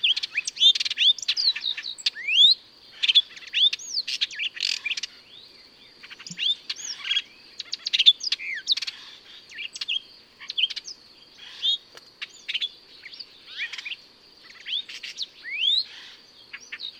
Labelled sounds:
Hooded Oriole (Icterus cucullatus)
- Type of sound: dawn song